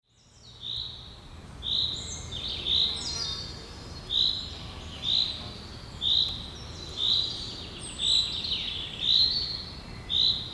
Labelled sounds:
Common Chaffinch (Fringilla coelebs)
- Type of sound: call
- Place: Gemeinde Jagerberg, Südoststeiermark, Steiermark, Austria
- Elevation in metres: 360
- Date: 2015-05-09
- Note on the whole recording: Perched in treetops. Mixed forest, morning